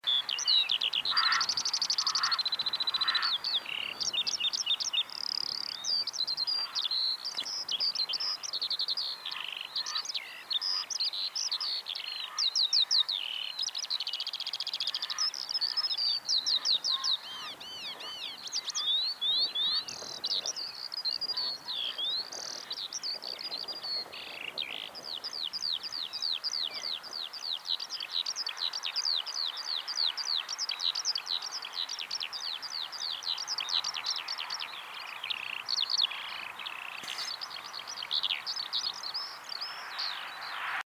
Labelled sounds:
Eurasian Skylark (Alauda arvensis)
- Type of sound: song
- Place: Leverkusen-Hitdorf, Buschbergsee, Germany
- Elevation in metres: 40
- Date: 2021-06-01 12:13